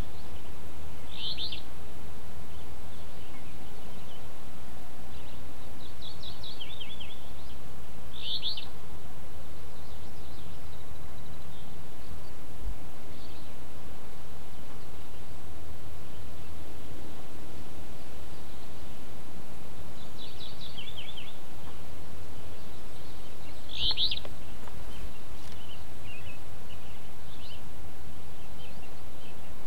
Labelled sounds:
Alder Flycatcher (Empidonax alnorum)